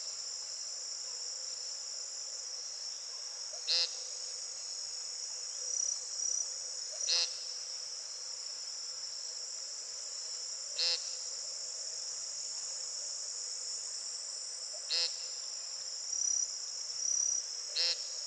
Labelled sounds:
American Woodcock (Scolopax minor)
- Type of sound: song